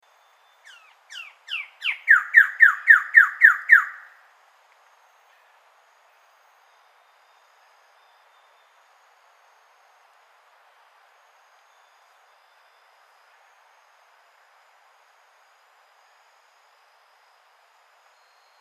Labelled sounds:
Wilson's Bird-of-paradise (Diphyllodes respublica)
- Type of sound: song
- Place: Batanta Island, Indonesia
- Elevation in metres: 40
- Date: 2009-08-03